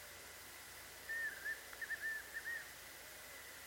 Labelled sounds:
Caatinga Puffbird (Nystalus maculatus)
- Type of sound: song
- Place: Caiapônia, Goiás, Brazil
- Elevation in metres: 700
- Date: 2012-08-13 06:30